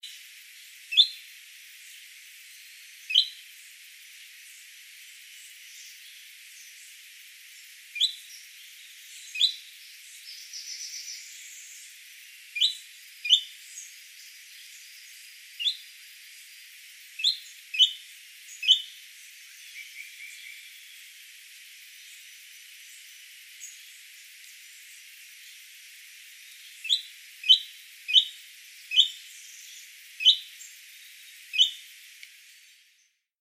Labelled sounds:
Choco Tyrannulet (Zimmerius albigularis)
- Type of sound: call
- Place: Un Poco del Choco, Pichincha, Ecuador
- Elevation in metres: 1400
- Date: 2014-11-28 08:00